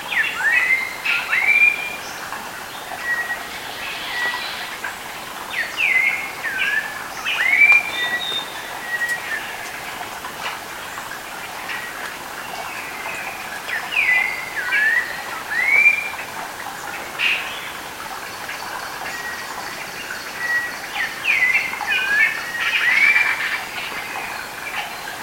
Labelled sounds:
Tanzanian Illadopsis (Illadopsis distans)
- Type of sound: song